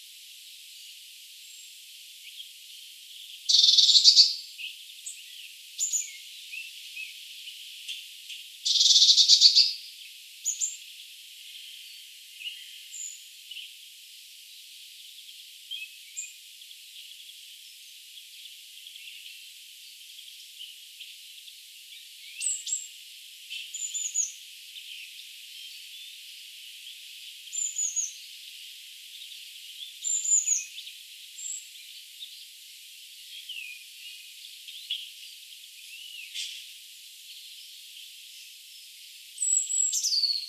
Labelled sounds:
Eurasian Blue Tit (Cyanistes caeruleus)